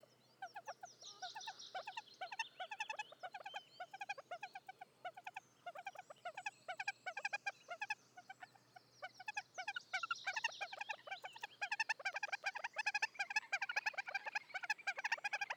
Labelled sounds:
Little Grebe (Tachybaptus ruficollis)
- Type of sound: call, copulation
- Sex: female, male
- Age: adult
- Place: Great Britain (near Capheaton), Northumberland, England, United Kingdom
- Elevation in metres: 190
- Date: 2010-04-25 06:30
- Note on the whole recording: calls of pair leading up to copulation. copulation begins at 49", ends at 62". mic placed 20 cm from birds above platform